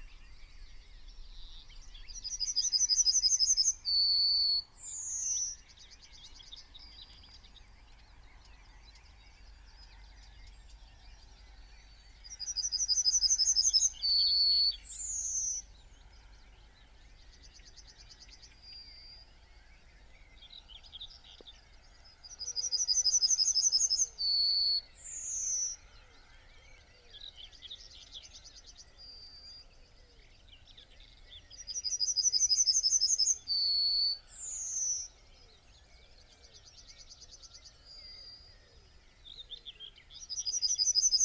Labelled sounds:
Yellowhammer (Emberiza citrinella)